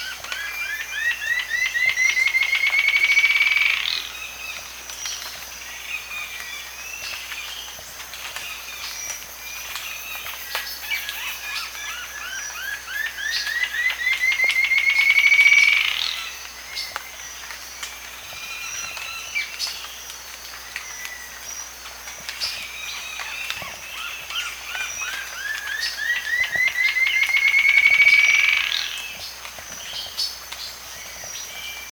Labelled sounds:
Blue-necked Jacamar (Galbula cyanicollis)
- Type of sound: song
- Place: Cristalino Jungle Lodge, Alta Floresta, Mato Grosso, Brazil
- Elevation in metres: 260
- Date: 2018-11-08 06:00
- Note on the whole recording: About 20ft away in a bamboo stand on the edge of a clearing